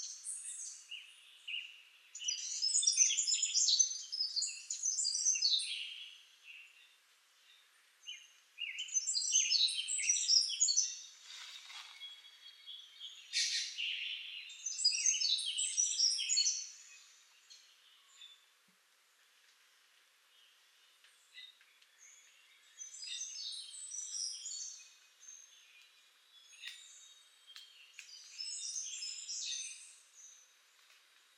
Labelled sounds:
Rufous-browed Wren (Troglodytes rufociliatus)
- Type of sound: song